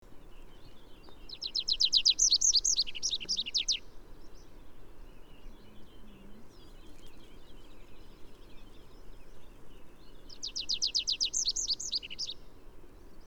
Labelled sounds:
Tree Pipit (Anthus trivialis)
- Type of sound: song
- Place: F65 - GEDRE, Ayrues, France
- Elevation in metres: 1300
- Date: 2013-05-14 08:00